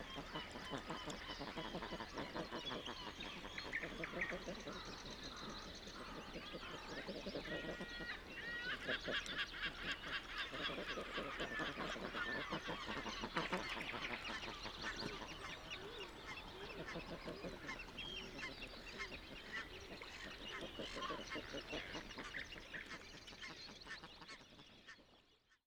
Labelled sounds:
Common Eider (Somateria mollissima)
- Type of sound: call